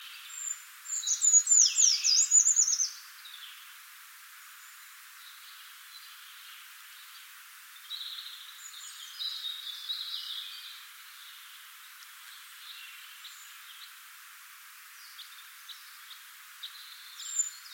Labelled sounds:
Eurasian Treecreeper (Certhia familiaris)
- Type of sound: song
- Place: Grünenbergpass, Bern, Switzerland
- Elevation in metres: 1600
- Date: 2017-06-11 07:00